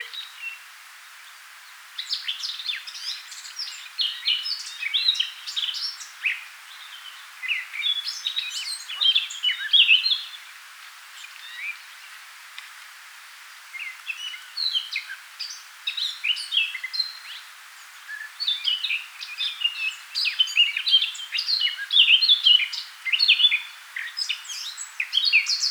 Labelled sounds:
Eurasian Blackcap (Sylvia atricapilla)
- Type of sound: song
- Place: Ioannina (near Chionades), Epirus, Decentralized Administration of Epirus and Western Macedonia, Greece
- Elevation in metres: 1100
- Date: 2016-06-06 16:30